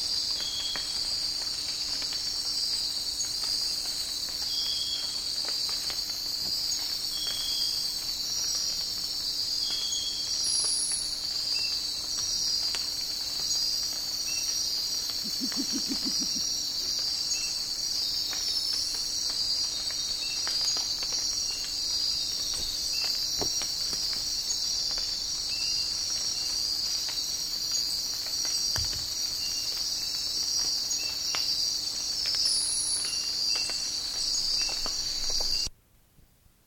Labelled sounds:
Spectacled Owl (Pulsatrix perspicillata)